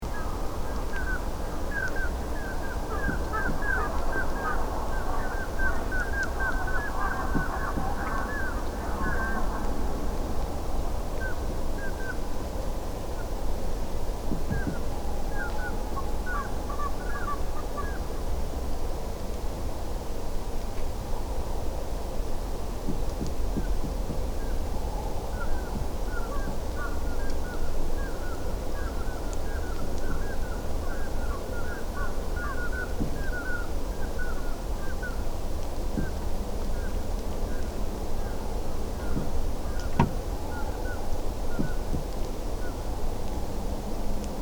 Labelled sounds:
Common Scoter (Melanitta nigra)
- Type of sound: call
- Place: Dalkarlsbo, Gästrikland, Sweden
- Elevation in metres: 80
- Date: 2023-04-28 23:06